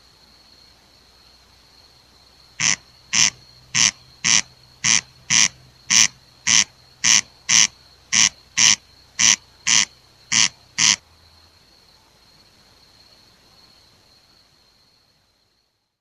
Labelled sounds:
Corn Crake (Crex crex)
- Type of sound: song